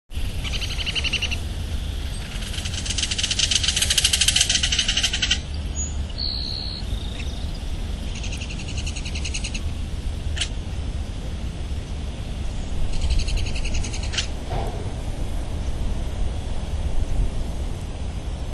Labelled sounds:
Ringed Kingfisher (Megaceryle torquata)
- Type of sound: song
- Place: Nueve Hespérides-Departamento de Salto, Uruguay
- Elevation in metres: 20
- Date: 2019-01-23 09:00